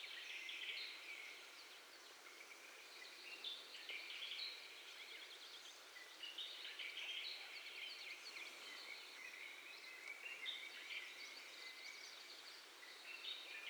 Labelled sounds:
Gray's Grasshopper Warbler (Helopsaltes fasciolatus)
- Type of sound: song